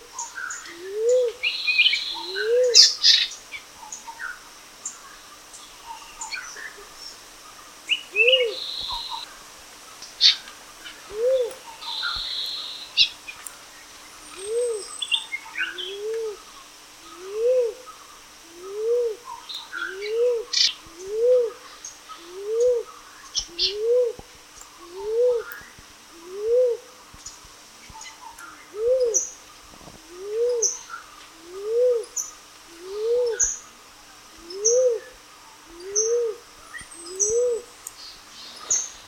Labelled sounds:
Barred Cuckoo-Dove (Macropygia unchall)
- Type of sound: song